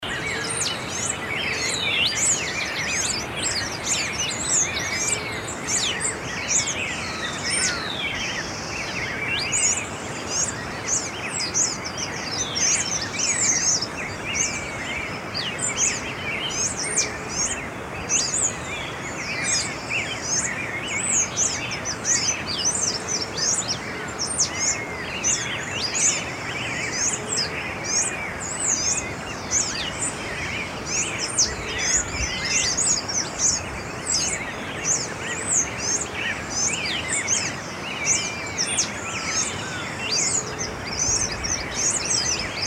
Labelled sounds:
Rufous-chested Tanager (Thlypopsis ornata)
- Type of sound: dawn song
- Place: Azuay: upper Yunguilla Valley, Ecuador
- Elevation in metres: 1650
- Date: 1999-05-15